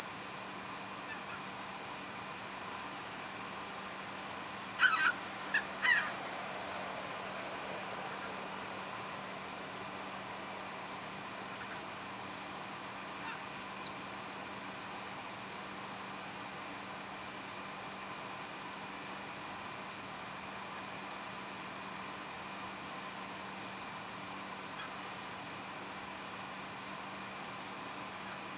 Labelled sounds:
Greater White-fronted Goose (Anser albifrons)
- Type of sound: nocturnal flight call
- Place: Skanörs södra stadspark, Vellinge Municipality, Skåne län, Sweden
- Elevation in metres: 0
- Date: 2020-10-05 23:15